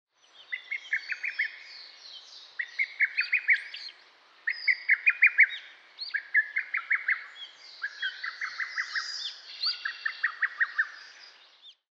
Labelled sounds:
Lesser Cuckoo (Cuculus poliocephalus)